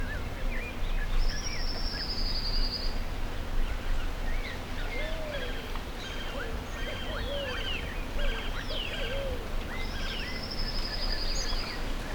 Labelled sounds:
White-browed Gnatcatcher (Polioptila bilineata)
- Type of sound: song
- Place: Cayo; Moonracer Farm, Belize
- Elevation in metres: 295
- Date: 2016-05-12 14:30
- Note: About 80% sure (matches behavior and sound of one seen days previously in the same area). Field Number: BZ2016 JRS 089